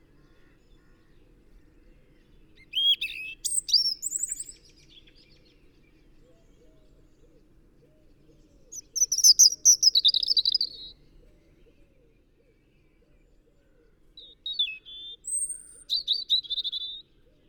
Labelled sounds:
European Robin (Erithacus rubecula)
- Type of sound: song
- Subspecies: melophilus
- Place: Ryedale District (near Helperthorpe), North Yorkshire, England, United Kingdom
- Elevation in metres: 80
- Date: 2019-02-22 07:24